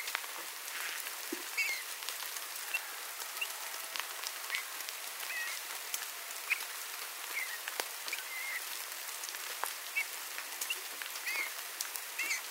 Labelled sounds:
Eurasian Bullfinch (Pyrrhula pyrrhula)
- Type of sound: song